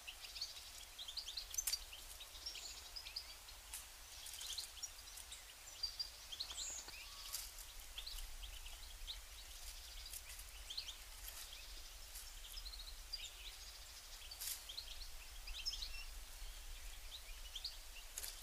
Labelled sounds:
European Goldfinch (Carduelis carduelis)